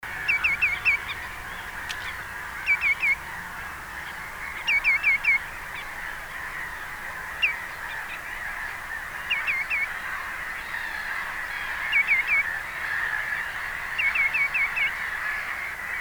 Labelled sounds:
Common Greenshank (Tringa nebularia)
- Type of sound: flight call
- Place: Pomiechówek (near Pomiechowo), Nowy Dwór Mazowiecki County, Masovian Voivodeship, Poland
- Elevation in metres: 70
- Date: 2013-04-22 19:00
- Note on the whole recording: Two birds flying with one Spotted Redshank (Tringa erythropus)